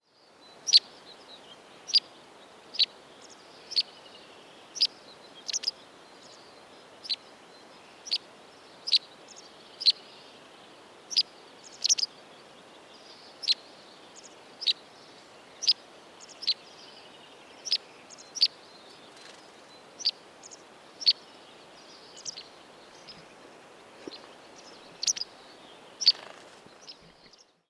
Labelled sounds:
White Wagtail (Motacilla alba)
- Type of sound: alarm call, call
- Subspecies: alba
- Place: Palupõhja, Puhja Parish, Tartu maakond, Estonia
- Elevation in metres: 40
- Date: 2021-06-16 07:30
- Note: Adult male guarding a nest, sitting on a juniper. Nest nearby. HPF